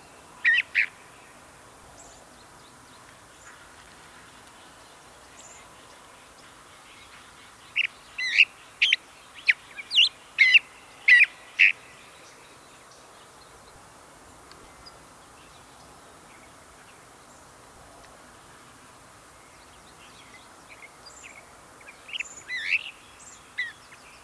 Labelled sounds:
California Thrasher (Toxostoma redivivum)
- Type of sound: song